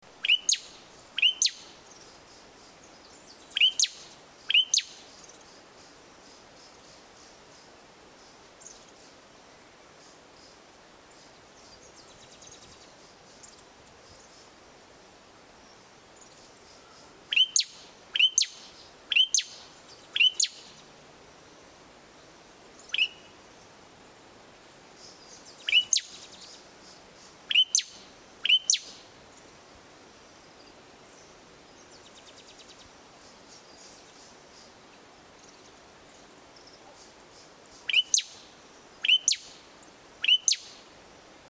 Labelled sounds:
Singing Cisticola (Cisticola cantans)
- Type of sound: song
- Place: Nyari, Nairobi, Kenya
- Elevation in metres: 1700
- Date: 2012-05-06 15:00